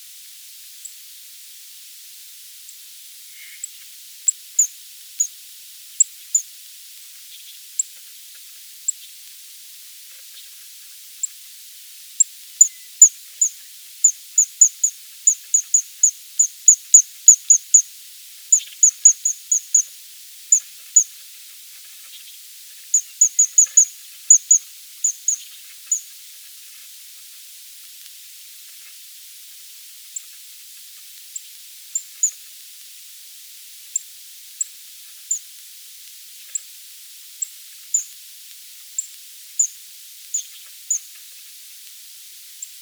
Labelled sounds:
Black-throated Sparrow (Amphispiza bilineata)
- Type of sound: call